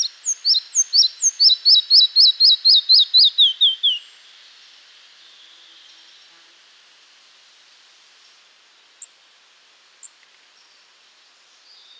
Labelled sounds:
Red-breasted Flycatcher (Ficedula parva)